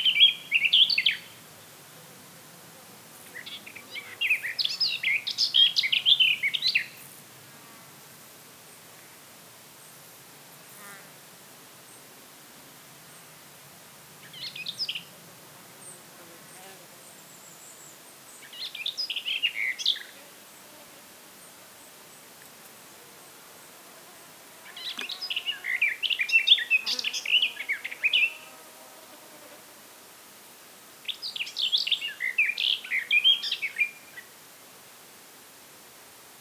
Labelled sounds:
Garden Warbler (Sylvia borin)
- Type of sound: song